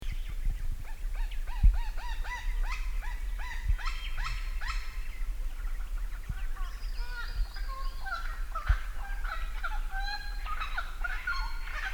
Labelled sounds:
Noisy Friarbird (Philemon corniculatus)
- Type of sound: call, song
- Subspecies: monachus
- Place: Mogo Creek, Yengo National Park, New South Wales, Australia
- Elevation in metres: 240